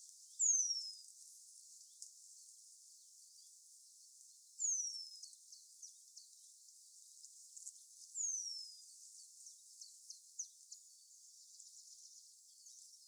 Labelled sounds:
Eurasian Penduline Tit (Remiz pendulinus)